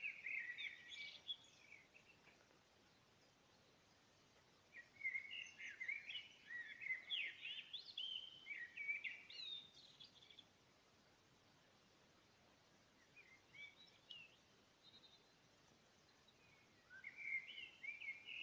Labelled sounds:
Common Blackbird (Turdus merula)
- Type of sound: song